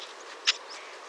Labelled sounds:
Eurasian Reed Warbler (Acrocephalus scirpaceus)
- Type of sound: "trrt", call
- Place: Île-de-Sein, Finistère, Bretagne, France
- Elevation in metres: 0
- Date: 2020-09-06 08:00